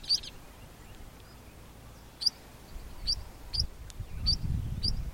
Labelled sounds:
Three-banded Plover (Charadrius tricollaris)
- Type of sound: call, song
- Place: Ol Pajeta Conservancy, Laikipia, Kenya
- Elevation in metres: 1800
- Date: 2015-05-02 10:00